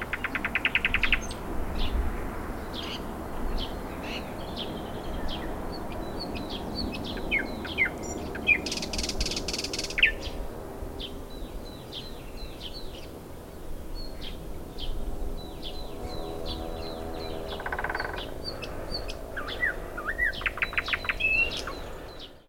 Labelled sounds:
Thrush Nightingale (Luscinia luscinia)
- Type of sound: song